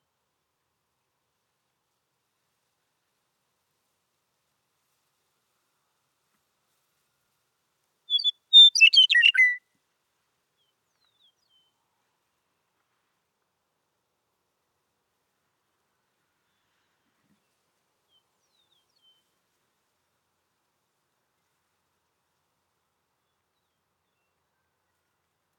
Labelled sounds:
Western Meadowlark (Sturnella neglecta)
- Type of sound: song